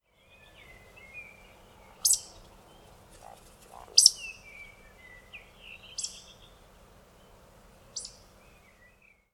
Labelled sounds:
Eurasian Woodcock (Scolopax rusticola)
- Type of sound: song
- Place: Umeå stad, Västerbottens län, Sweden
- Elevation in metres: 10
- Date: 2020-06-13 07:00